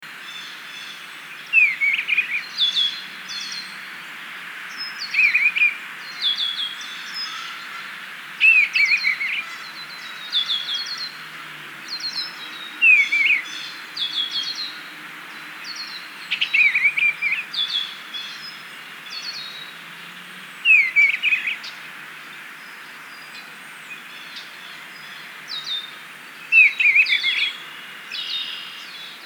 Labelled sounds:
Eastern Bluebird (Sialia sialis)
- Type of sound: song
- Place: Les Arends Forest Preserve, Kane County, Illinois, United States
- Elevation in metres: 200
- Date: 2017-04-26 06:43